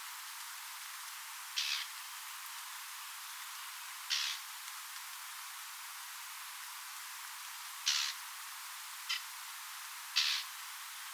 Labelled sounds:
Eurasian Reed Warbler (Acrocephalus scirpaceus)